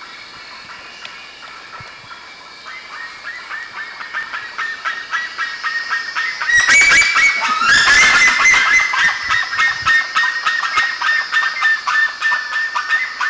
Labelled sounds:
Cauca Guan (Penelope perspicax)
- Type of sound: alarm call